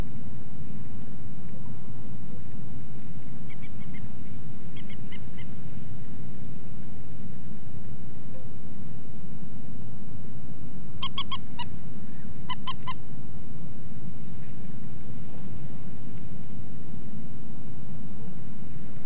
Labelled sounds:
Common Moorhen (Gallinula chloropus)
- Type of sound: nocturnal flight call
- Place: Tacumshane, Wexford, County Wexford, Ireland
- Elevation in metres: 0
- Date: 2022-03-06 2:41